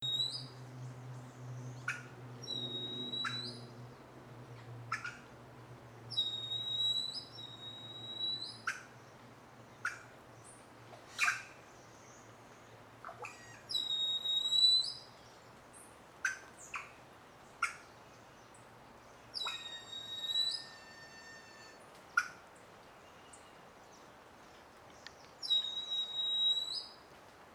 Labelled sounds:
Red-bellied Grackle (Hypopyrrhus pyrohypogaster)
- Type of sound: song
- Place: Reserva Manguala Limona (El Romeral), Colombia
- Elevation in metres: 2200
- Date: 2017-10-26 10:00
- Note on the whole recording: Grupo de aldededor de 20 individuos forrajeando con bandada mixta